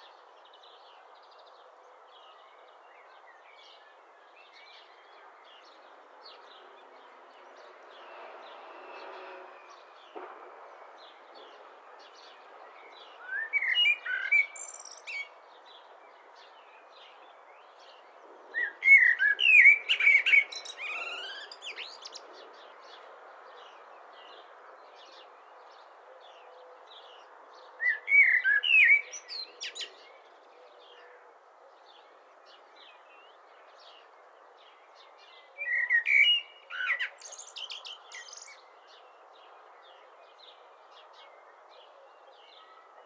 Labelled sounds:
Common Blackbird (Turdus merula)
- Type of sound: song